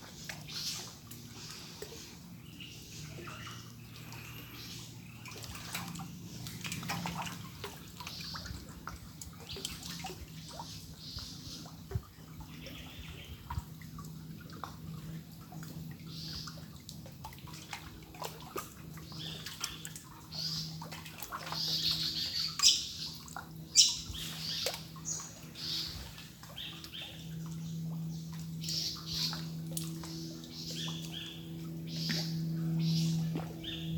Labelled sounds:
Broad-billed Flycatcher (Myiagra ruficollis)
- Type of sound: song